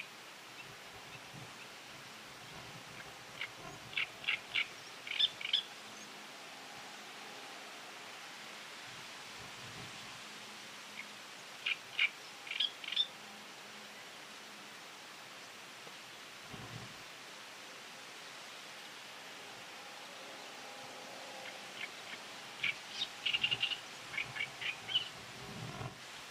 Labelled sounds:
Great Reed Warbler (Acrocephalus arundinaceus)
- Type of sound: song